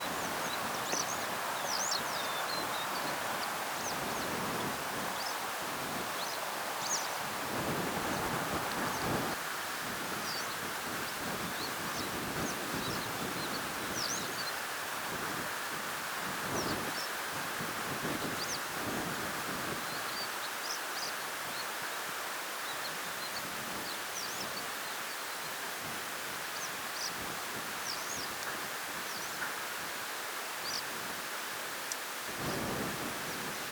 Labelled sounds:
Western Yellow Wagtail (Motacilla flava)
- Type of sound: flight call
- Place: Cabanas de Tavira (near Cabanas), Tavira, Faro, Portugal
- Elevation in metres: 0
- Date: 2019-03-29 10:35
- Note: Gravador / Recorder - Zoom H1n - BOYA BY-MM1 Gravação feita em zona de salinas. / Recording made in salinas zone